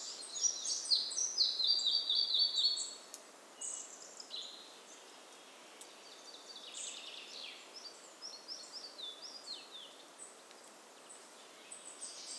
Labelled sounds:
Red-breasted Flycatcher (Ficedula parva)
- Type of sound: song